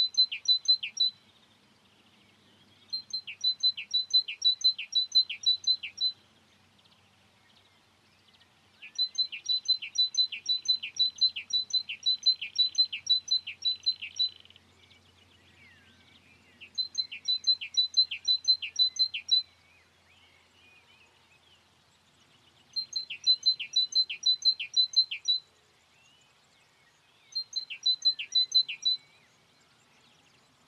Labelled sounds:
Great Tit (Parus major)
- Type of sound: song